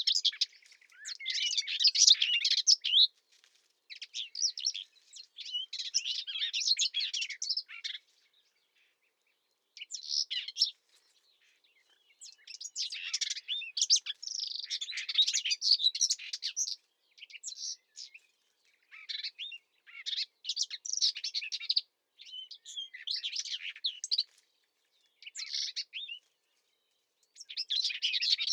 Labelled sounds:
Common Whitethroat (Curruca communis)